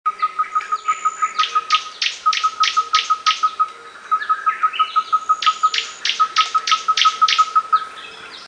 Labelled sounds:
Grey-backed Camaroptera (Camaroptera brevicaudata)
- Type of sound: song
- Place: Kibale Forest National Park, Bunyoro, Uganda
- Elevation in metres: 1300
- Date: 2012-08-30 11:30